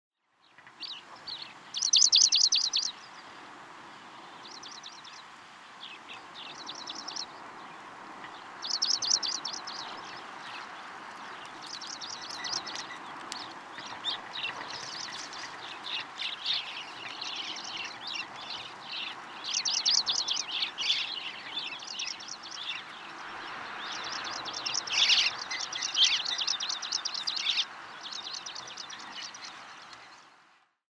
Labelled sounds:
African Pipit (Anthus cinnamomeus)
- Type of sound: song
- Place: Etosha National Park, Namibia
- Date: 2016-11-15 8:30